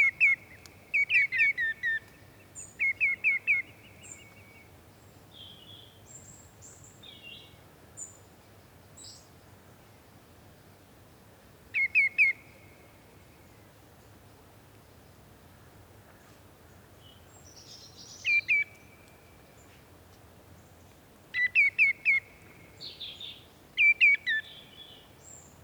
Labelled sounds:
Common Greenshank (Tringa nebularia)
- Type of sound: call